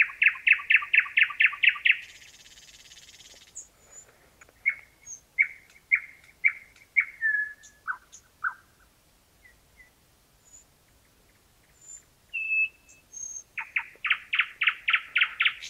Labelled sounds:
Thrush Nightingale (Luscinia luscinia)
- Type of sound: song